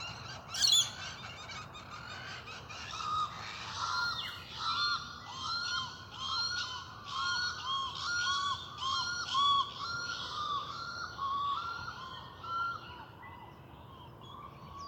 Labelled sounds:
Channel-billed Cuckoo (Scythrops novaehollandiae)
- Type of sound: call